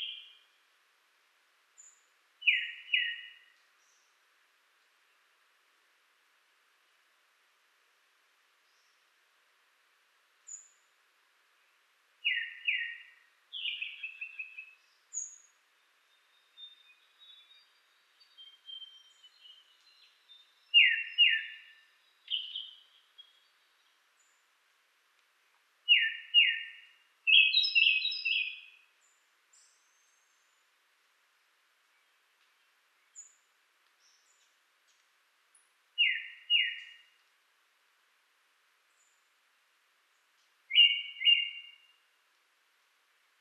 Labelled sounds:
Black Thrush (Turdus infuscatus)
- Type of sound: song